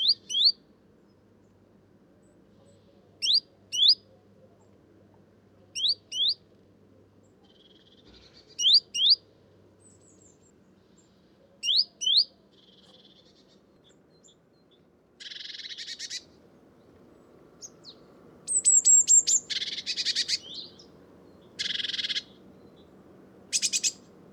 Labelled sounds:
Great Tit (Parus major)